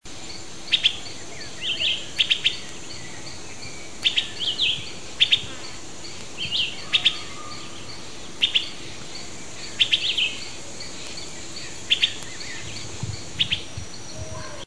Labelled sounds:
Forbes's Blackbird (Anumara forbesi)
- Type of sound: song
- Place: Mata do Estado, São Vicente Férrer, Pernambuco, Brazil
- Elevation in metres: 500
- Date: 2009-03-19 16:30